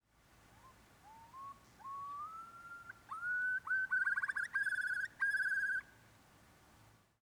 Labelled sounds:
Eurasian Curlew (Numenius arquata)
- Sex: male
- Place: Kvaløyvågen, Tromsø, Troms og Finnmark, Norway
- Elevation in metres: 10
- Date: 2023-05-12 19:10